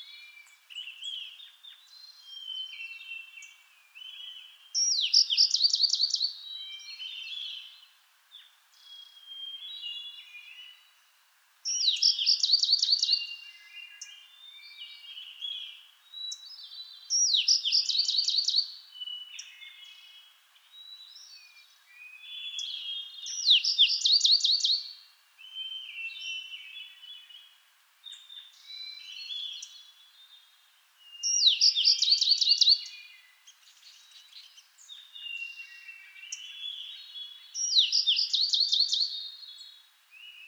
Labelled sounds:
Yellow-eyed Junco (Junco phaeonotus)
- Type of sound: song